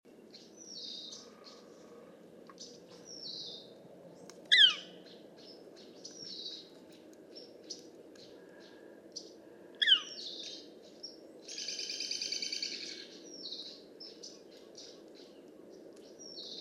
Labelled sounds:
Ladder-backed Woodpecker (Dryobates scalaris)
- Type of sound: call, drumming
- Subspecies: cactophilus
- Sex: male, uncertain
- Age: adult
- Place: San Bernardino National Wildlife Refuge, Cochise County, Arizona, United States
- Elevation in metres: 1100
- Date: 2020-02-02 08:56
- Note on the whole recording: drums, more than one bird present, the female I saw not doing most of it; drumming from cottonwood canopy; also rattle and chip calls; drums are louder as the recording progresses; interval altered at 5:25, after which male seen to do all the drumming, and probably was doing most of it in the first section; loudest drums after 5:25 (7x) (A)